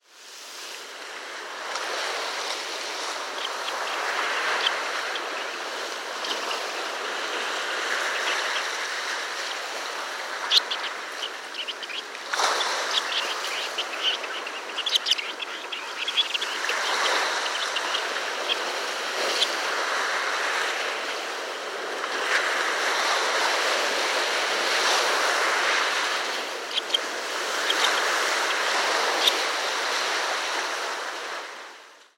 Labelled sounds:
Purple Sandpiper (Calidris maritima)
- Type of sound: call
- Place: Dublin, County Dublin, Ireland
- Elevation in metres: 0
- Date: 2022-01-04 09:30
- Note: Small group feeding amid large wave swell